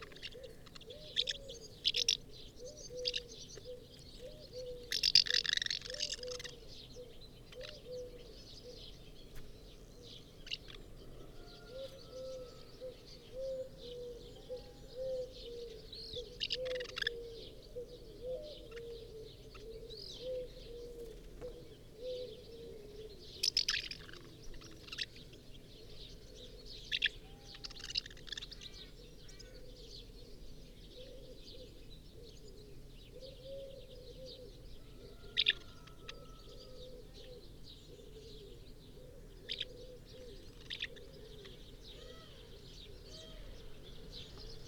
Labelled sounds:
Common House Martin (Delichon urbicum)